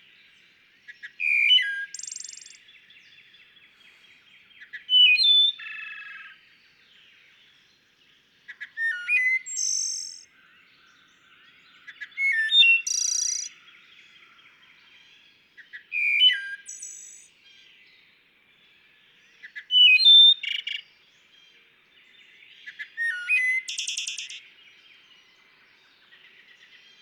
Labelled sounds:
Wood Thrush (Hylocichla mustelina)
- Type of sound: dawn song